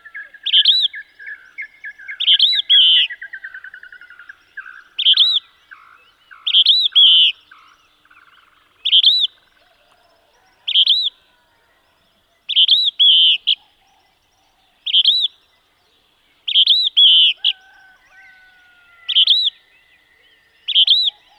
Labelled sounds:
Yellow-bellied Elaenia (Elaenia flavogaster)
- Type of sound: dawn song